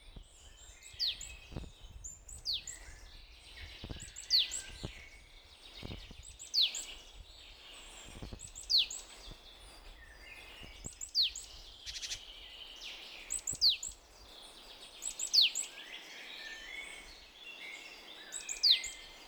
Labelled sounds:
Great Tit (Parus major)
- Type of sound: call
- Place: Poznań, Poznań, Wielkopolskie, Poland
- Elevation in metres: 160
- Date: 2020-05-24 11:00